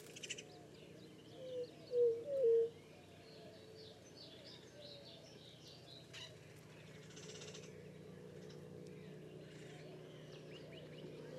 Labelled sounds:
White-tipped Dove (Leptotila verreauxi)